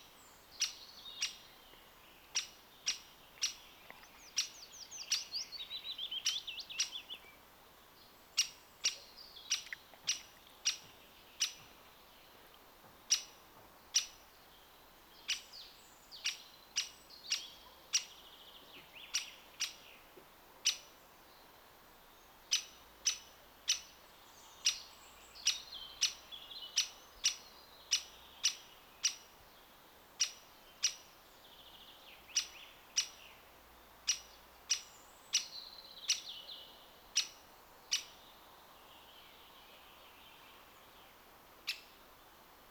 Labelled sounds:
Great Spotted Woodpecker (Dendrocopos major)
- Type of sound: call